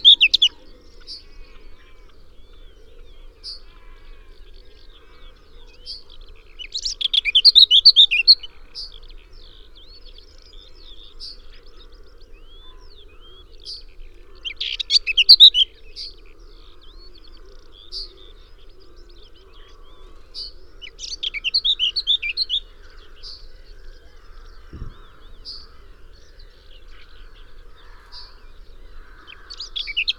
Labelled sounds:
Lesser Whitethroat (Curruca curruca)
- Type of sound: song